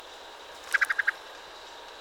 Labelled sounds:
Wood Thrush (Hylocichla mustelina)
- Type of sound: call
- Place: Xalapa-Enríquez, Xalapa, Veracruz, Mexico
- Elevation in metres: 1400
- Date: 2021-01-16 07:00
- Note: wiltronics mono amplified TAscam Dr05